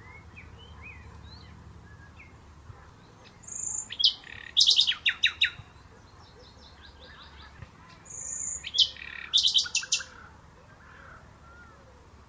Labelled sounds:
Common Nightingale (Luscinia megarhynchos)
- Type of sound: song